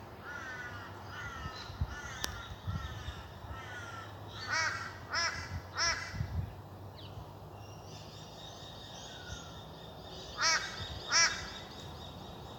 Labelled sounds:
Torresian Crow (Corvus orru)
- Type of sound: call
- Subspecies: cecilae
- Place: Aspley, Brisbane City, Queensland, Australia
- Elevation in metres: 30
- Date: 2021-04-01 05:51